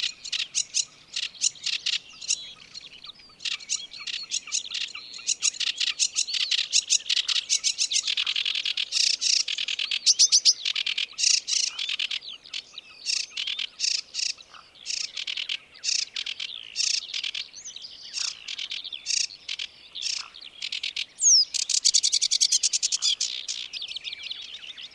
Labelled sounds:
Sedge Warbler (Acrocephalus schoenobaenus)
- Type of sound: song